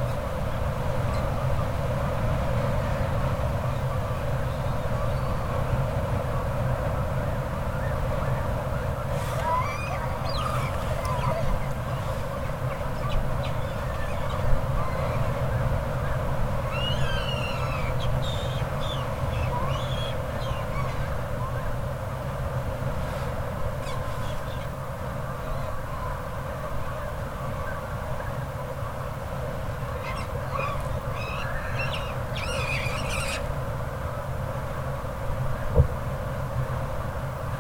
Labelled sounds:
Red-legged Cormorant (Poikilocarbo gaimardi)
- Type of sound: call